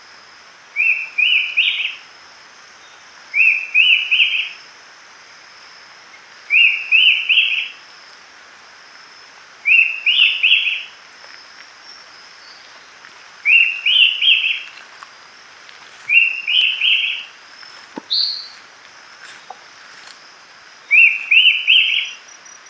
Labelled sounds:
Rufous-tailed Attila (Attila phoenicurus)
- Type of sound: song
- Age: adult
- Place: Joinville, Santa Catarina, Brazil
- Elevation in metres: 180
- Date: 2020-02-13 7:45